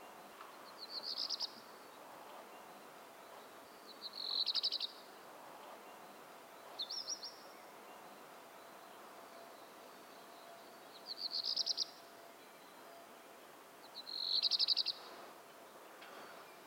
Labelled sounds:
Black Redstart (Phoenicurus ochruros)
- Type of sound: song
- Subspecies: gibraltariensis
- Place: IJsselstein, IJsselstein, Utrecht, Netherlands
- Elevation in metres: 0
- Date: 2020-04-13 05:29